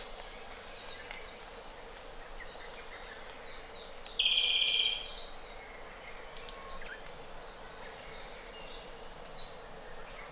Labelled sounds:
Japanese Robin (Larvivora akahige)
- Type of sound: song